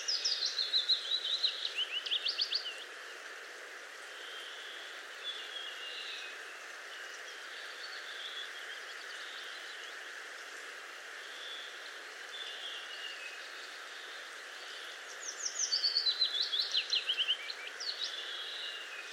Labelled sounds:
Willow Warbler (Phylloscopus trochilus)
- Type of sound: song